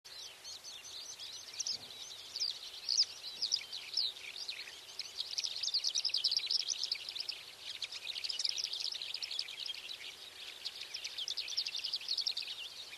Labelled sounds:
Mediterranean Short-toed Lark (Alaudala rufescens)
- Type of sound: song
- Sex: male
- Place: el planerón, belchite, zaragoza, aragón, Spain
- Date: 2017-04-25